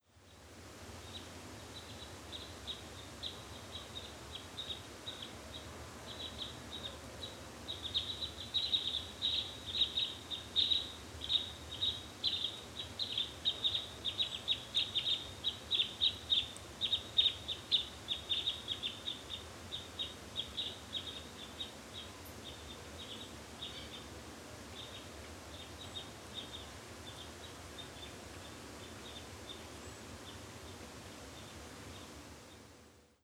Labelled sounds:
Parrot Crossbill (Loxia pytyopsittacus)
- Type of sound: flight call
- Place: Sönnerstgrundet, Umeå, Västerbottens län, Sweden
- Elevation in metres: 0
- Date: 2022-08-24 06:00